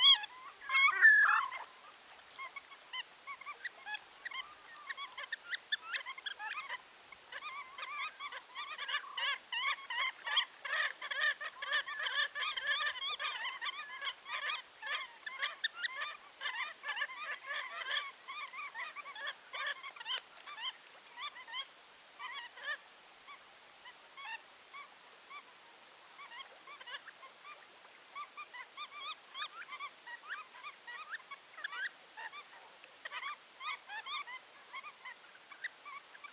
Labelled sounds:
Hooded Grebe (Podiceps gallardoi)